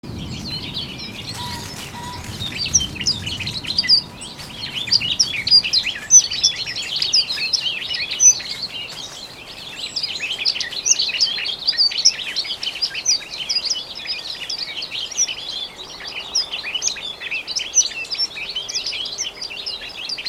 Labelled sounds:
Rustic Bunting (Emberiza rustica)
- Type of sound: song
- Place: Mikhaylovskiy rayon, Primorskiy kray, Russian Federation
- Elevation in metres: 260
- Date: 2015-04-28 09:30